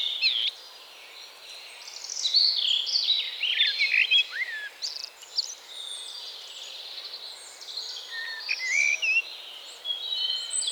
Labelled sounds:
Common Blackbird (Turdus merula)
- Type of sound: subsong